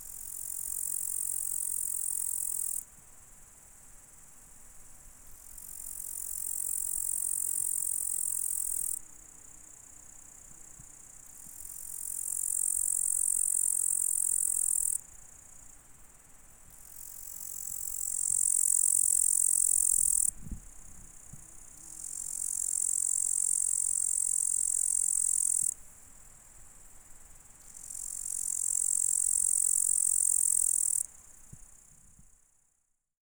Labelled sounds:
Omocestus haemorrhoidalis
- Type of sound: calling song